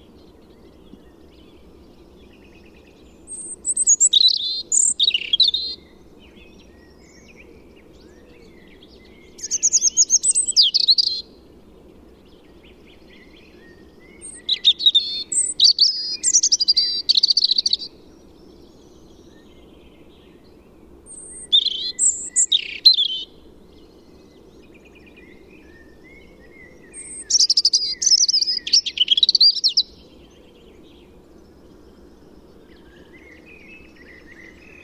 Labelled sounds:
European Robin (Erithacus rubecula)
- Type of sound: song